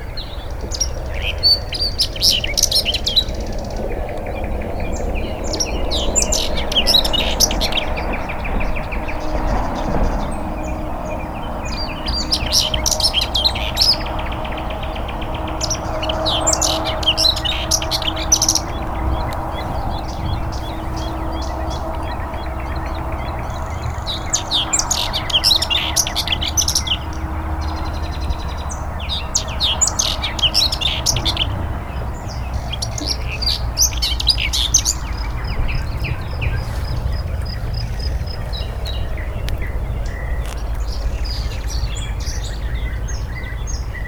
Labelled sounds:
Common Whitethroat (Curruca communis)
- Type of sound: song